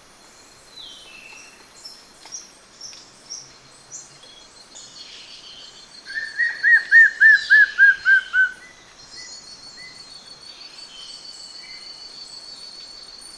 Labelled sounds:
White-streaked Antvireo (Dysithamnus leucostictus)
- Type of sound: song